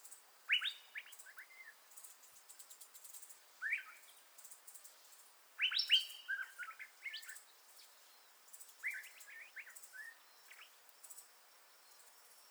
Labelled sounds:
Curve-billed Thrasher (Toxostoma curvirostre)